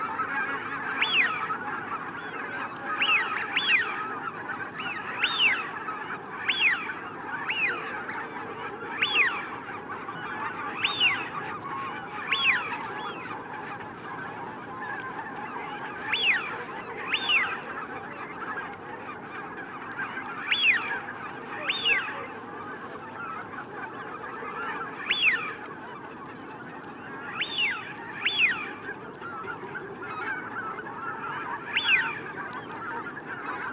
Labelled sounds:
Eurasian Wigeon (Mareca penelope)
- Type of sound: call
- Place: Svētes paliene, Latvia
- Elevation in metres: 0
- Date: 2008-04-01 21:16